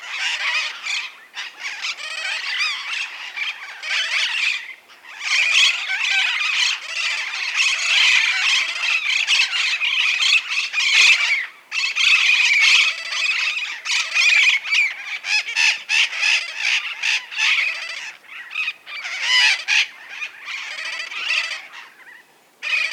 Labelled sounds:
Slender-billed Parakeet (Enicognathus leptorhynchus)